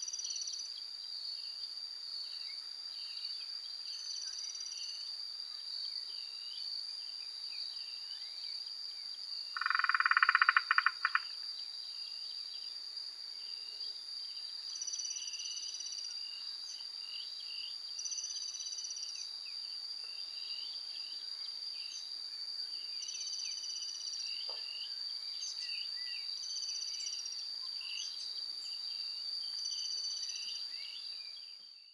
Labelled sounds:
White-browed Piculet (Sasia ochracea)